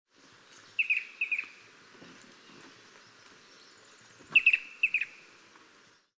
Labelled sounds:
Collared Grosbeak (Mycerobas affinis)
- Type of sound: call
- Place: NW of Pangot, Uttarakhand, India
- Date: 2019-04-12 10:00